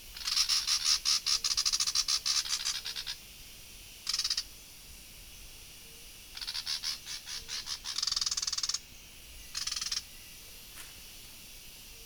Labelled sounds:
Bay Wren (Cantorchilus nigricapillus)
- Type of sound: call